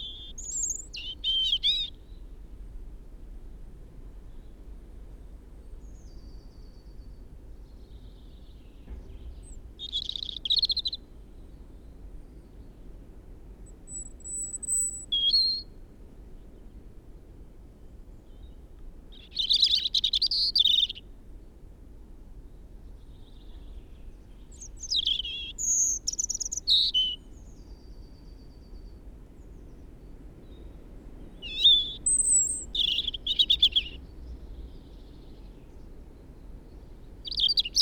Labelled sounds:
European Robin (Erithacus rubecula)
- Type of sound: song